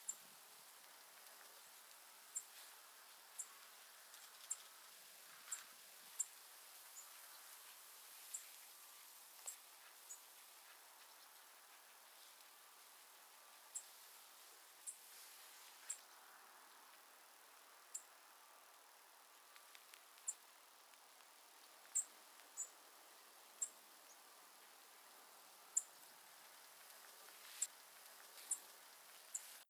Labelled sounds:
Orange-crowned Warbler (Leiothlypis celata)
- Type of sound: call
- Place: Jersey City, Hudson County, New Jersey, United States
- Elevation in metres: 0
- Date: 2016-12-04 10:00